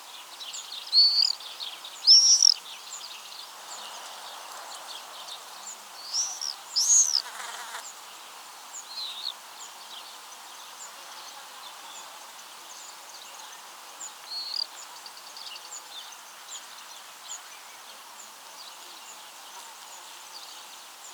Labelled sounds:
Common Swift (Apus apus)
- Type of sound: flight call
- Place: Cap Leucate, Leucate, Langeudoc-Rousillon, France
- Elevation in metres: 40
- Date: 2018-05-19 06:30